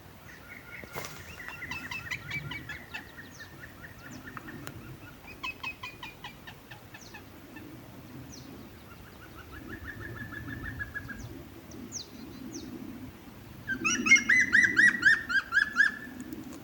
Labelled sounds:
European Green Woodpecker (Picus viridis)
- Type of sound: call, song
- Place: Bjeloši, Cetinje, Montenegro
- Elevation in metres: 900
- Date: 2023-03-12 13:30